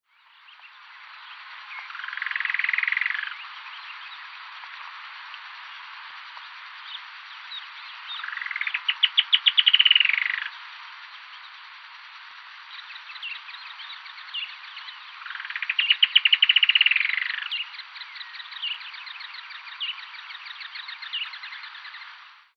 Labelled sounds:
Curve-billed Reedhaunter (Limnornis curvirostris)
- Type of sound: song
- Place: Otamendi, Campana, Buenos Aires, Argentina
- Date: 2001-11-21